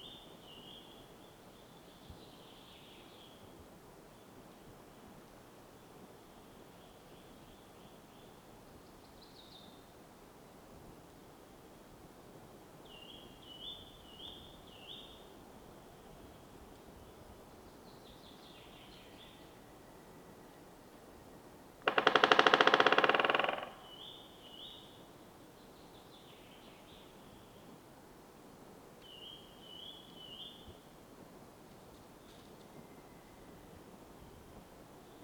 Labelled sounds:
White-backed Woodpecker (Dendrocopos leucotos)
- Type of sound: drumming